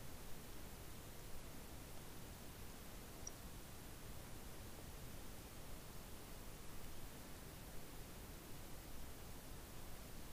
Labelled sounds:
Tawny Owl (Strix aluco)
- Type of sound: call